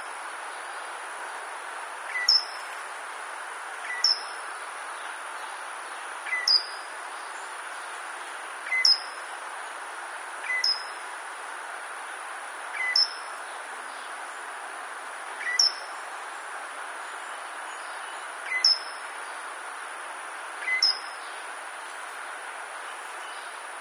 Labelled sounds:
Loggerhead Shrike (Lanius ludovicianus)